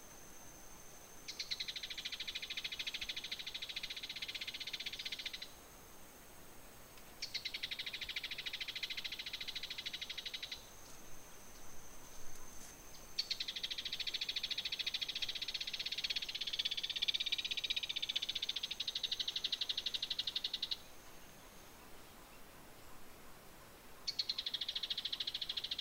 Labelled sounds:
Trilling Gnatwren (Ramphocaenus melanurus)
- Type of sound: call